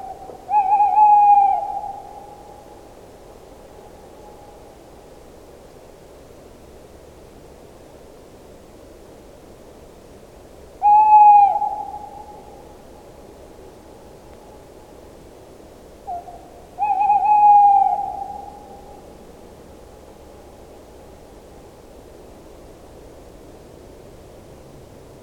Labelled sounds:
Tawny Owl (Strix aluco)